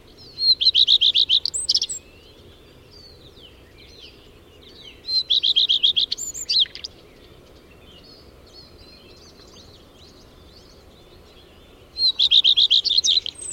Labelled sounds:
Common Redstart (Phoenicurus phoenicurus)
- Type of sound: song